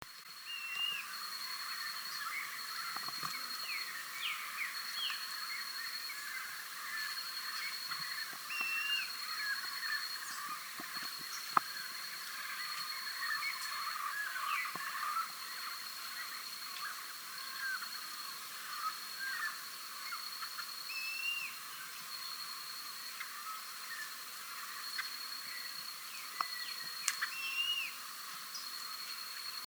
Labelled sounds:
Fuscous Flycatcher (Cnemotriccus fuscatus)
- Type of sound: song
- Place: Faz. Verde Mar, Ribas do Rio Pardo, Mato Grosso do Sul, Brazil
- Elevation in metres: 380
- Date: 2012-09-15 07:00
- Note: FCF1949 - Fonoteca Casa da Floresta